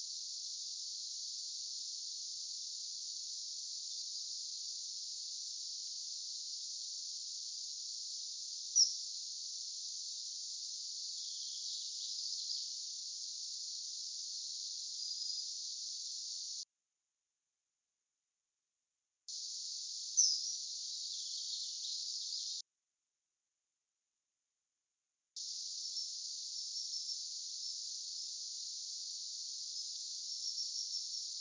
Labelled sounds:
Common Kingfisher (Alcedo atthis)
- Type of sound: call